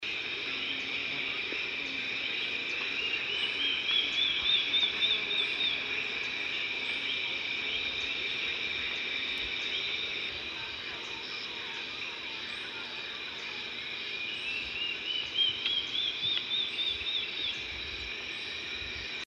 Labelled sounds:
Olivaceous Woodcreeper (Sittasomus griseicapillus)
- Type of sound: song
- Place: Parque Estadual Chandless, Santa Rosa do Purus, Acre, Brazil
- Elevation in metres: 260
- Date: 2008-08-03 7:07